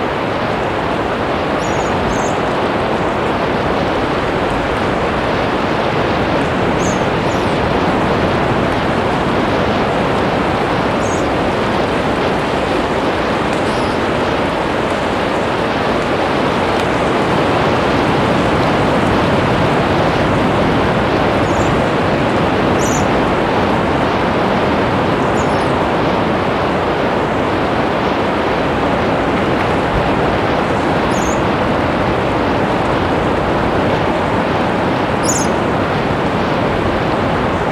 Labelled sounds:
Stephen's Lorikeet (Vini stepheni)
- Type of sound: song